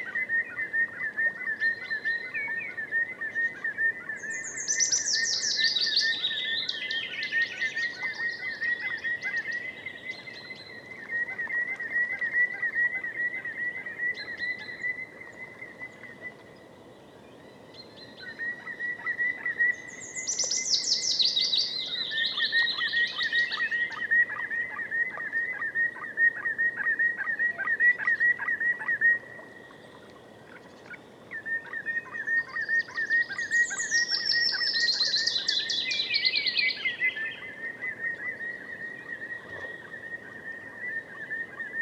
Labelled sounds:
Common Greenshank (Tringa nebularia)
- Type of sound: song